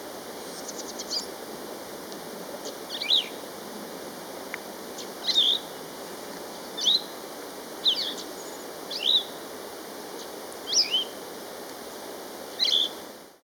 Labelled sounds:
Cassin's Vireo (Vireo cassinii)